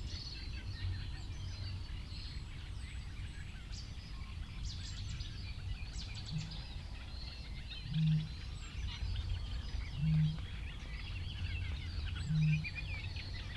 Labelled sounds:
Eurasian Bittern (Botaurus stellaris)
- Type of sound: song